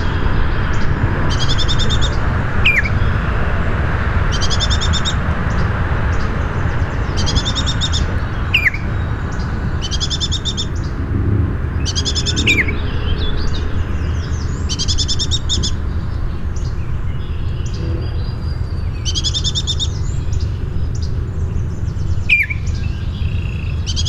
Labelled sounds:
Baltimore Oriole (Icterus galbula)